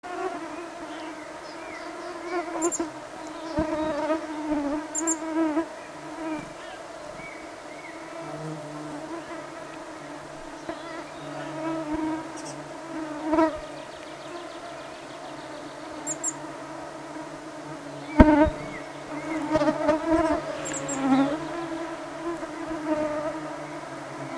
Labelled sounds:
Grey-headed Chickadee (Poecile cinctus)
- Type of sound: call
- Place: Momskiy Natsional'nyy Ulus, Sakha Republic, Russian Federation
- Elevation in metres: 480
- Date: 2021-06-19 09:00